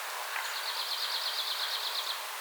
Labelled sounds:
Arctic Warbler (Phylloscopus borealis)
- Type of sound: song
- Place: Baikal Ringing Station, Tankhoy, Irkutsk, Russian Federation
- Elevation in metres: 440
- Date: 2018-05-23 08:02